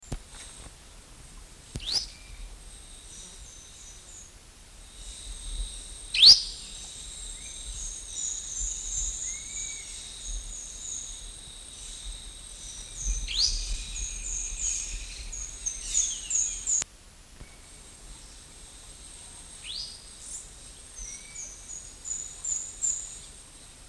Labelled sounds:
White-winged Shrike-Tanager (Lanio versicolor)
- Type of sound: call, song
- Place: Cristalino Jungle Lodge, MT, Brazil
- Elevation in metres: 240
- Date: 2004-05-10
- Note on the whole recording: Previously published on AVoCet as AV10162. Certainty: 100%. ID determined by: seen. GPS: Google Earth